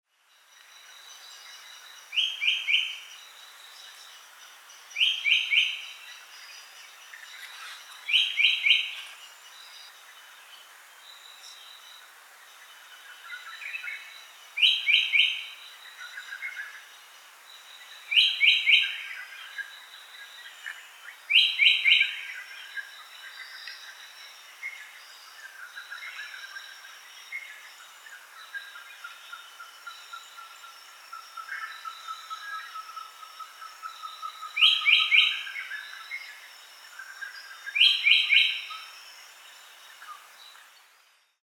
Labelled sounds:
Dusky Long-tailed Cuckoo (Cercococcyx mechowi)
- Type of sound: song
- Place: The Neck, Bwindi NP, Kinkiizi, Kanungu, Western Region, Uganda
- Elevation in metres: 1500
- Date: 2015-02-28 14:30
- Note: One individual singing from the canopy. Habitat: primary evergreen forest